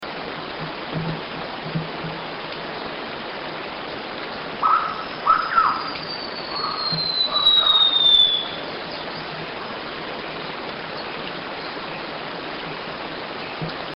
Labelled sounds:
Sharpbill (Oxyruncus cristatus)
- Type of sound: song
- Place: Brazil Fazenda Santa Rita, Parque Nacional da Serra do Itajaí, Indaial, Santa Catarina, Brazil
- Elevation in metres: 720
- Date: 2007-09-09